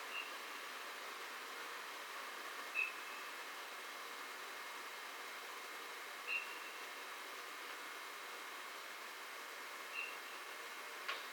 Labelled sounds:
Little Owl (Athene noctua)
- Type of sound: nocturnal flight call